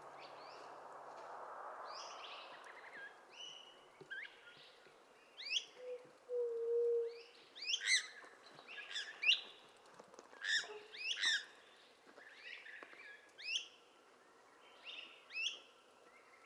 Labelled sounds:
Nutting's Flycatcher (Myiarchus nuttingi)
- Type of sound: dawn song